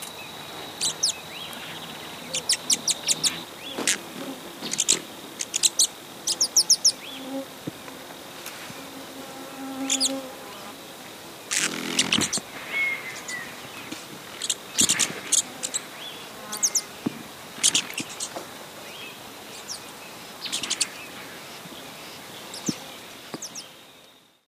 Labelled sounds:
Horned Sungem (Heliactin bilophus)